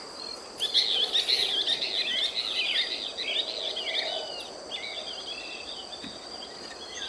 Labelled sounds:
Lesser Kiskadee (Philohydor lictor)
- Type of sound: duet, song
- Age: adult
- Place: Reserva do Setor Sítio de Recreio Caraíbas-Goiânia, Goiás, Brazil
- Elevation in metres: 750
- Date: 2022-11-12 8:00
- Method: in the hand